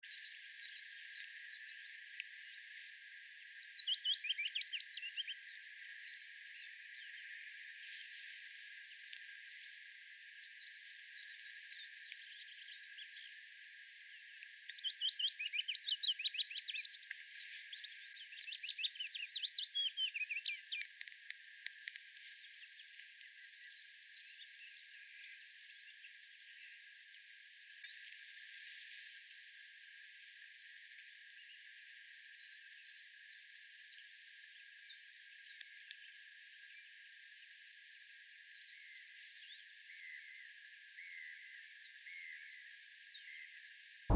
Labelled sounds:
Common Reed Bunting (Emberiza schoeniclus)
- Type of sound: song
- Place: Urzhumskoye lesnichestvo, Zvenigovsky District, Mari El Republic, Russian Federation
- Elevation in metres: 70
- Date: 2014-04-19 07:30